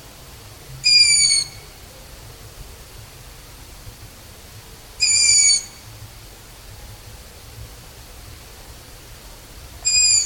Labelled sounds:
Long-eared Owl (Asio otus)
- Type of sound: begging call